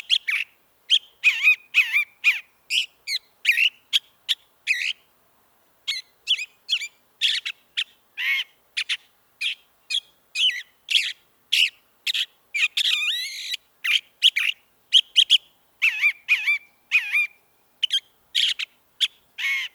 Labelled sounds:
California Thrasher (Toxostoma redivivum)
- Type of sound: song